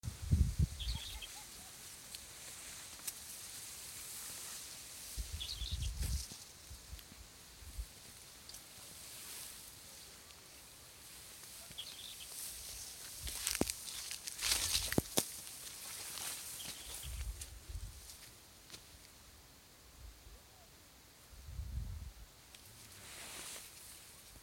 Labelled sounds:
Malagasy Bulbul (Hypsipetes madagascariensis)
- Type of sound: call
- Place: Haute Matsiatra, Fianarantsoa Province, Madagascar
- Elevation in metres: 1100
- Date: 2018-07-31 14:30
- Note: In the forest of the north of Fianarantsoa (16 km). They were three or four birds, black with a yellow or orange mouth. The song of one of the birds is during a pause of a tree. The Malagasy have said that it was a "Tsikirovana"